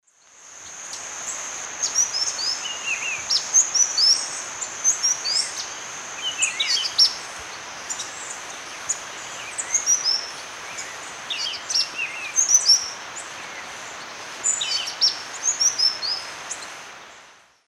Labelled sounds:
White-winged Tanager (Piranga leucoptera)
- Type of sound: call, song
- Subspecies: ardens
- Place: Pichincha: Mindo area, Ecuador
- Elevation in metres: 1400
- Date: 1999-05-12